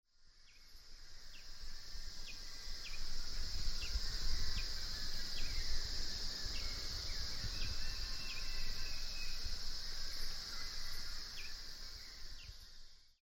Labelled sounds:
Ruby-crowned Tanager (Tachyphonus coronatus)
- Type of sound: song
- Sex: male
- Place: APA Capivari Monos, São Paulo, SP, Brazil
- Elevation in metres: 700
- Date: 2010-11-19 07:00